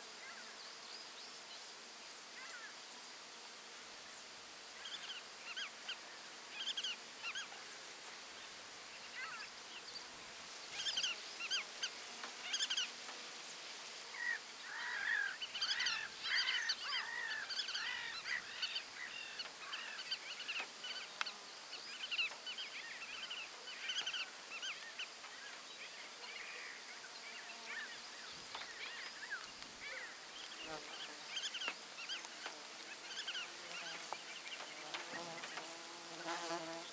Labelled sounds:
Collared Pratincole (Glareola pratincola)